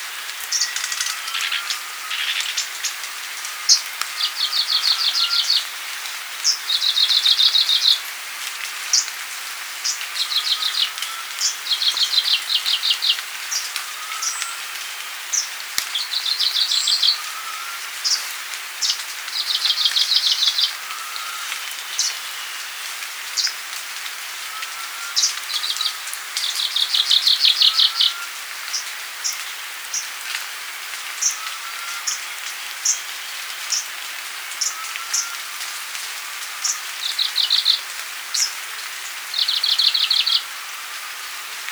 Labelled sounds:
Arctic Warbler (Phylloscopus borealis)
- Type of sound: song